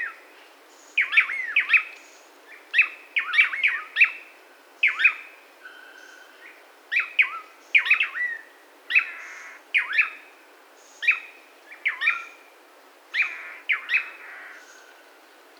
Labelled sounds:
Blue Manakin (Chiroxiphia caudata)
- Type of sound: Lekking display